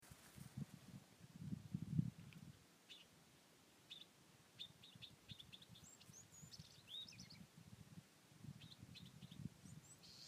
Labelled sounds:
Bewick's Wren (Thryomanes bewickii)
- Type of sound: song
- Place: Eldorado Canyon, Lyon County, Nevada, United States
- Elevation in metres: 1500
- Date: 2015-06-22 06:00
- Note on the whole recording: A fairly unusual song from a Bewick's Wren in a dense riparian corridor in the midst of and pinyon-juniper and sagebrush habitat